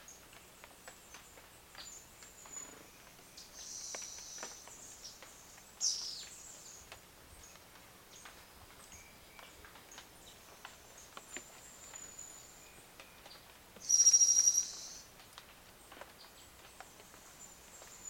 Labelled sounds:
Rufous-headed Pygmy Tyrant (Pseudotriccus ruficeps)